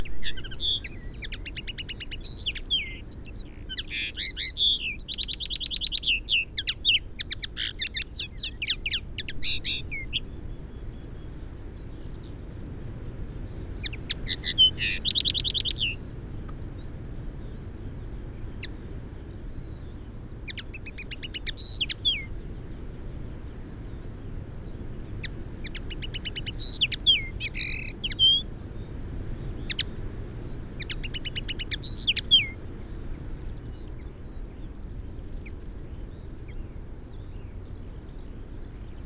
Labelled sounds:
Common Linnet (Linaria cannabina)
- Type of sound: call, flight call, song
- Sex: male
- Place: Ryedale District (near West Lutton), North Yorkshire, England, United Kingdom
- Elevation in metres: 100
- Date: 2012-05-04 08:53
- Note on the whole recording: Linnet soundscape ... not filtered ... parabolic ... very windy